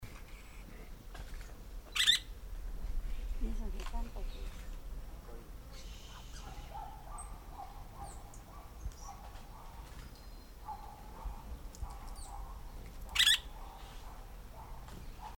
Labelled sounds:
Yellow-fronted Woodpecker (Melanerpes flavifrons)
- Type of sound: call
- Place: Parque Nacional Itatiaia (Hotel Simon), Rio de Janeiro, Brazil
- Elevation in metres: 1080
- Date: 2004-02-19